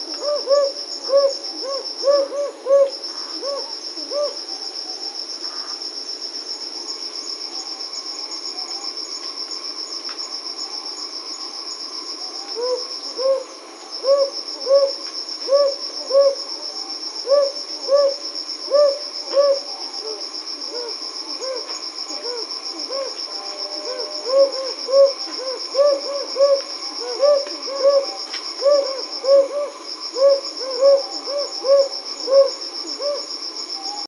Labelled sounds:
Northern Boobook (Ninox japonica)
- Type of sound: song